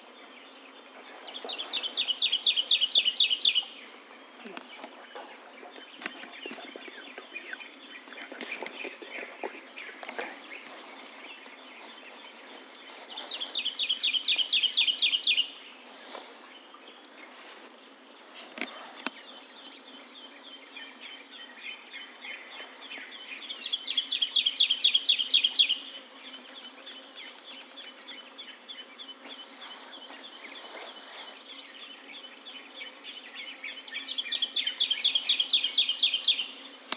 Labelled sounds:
Evergreen Forest Warbler (Bradypterus lopezi)
- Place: Rubanda (near Luhizha), Rubanda, Mkoa wa Magharibi, Uganda
- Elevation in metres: 2200
- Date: 2023-05-03 07:30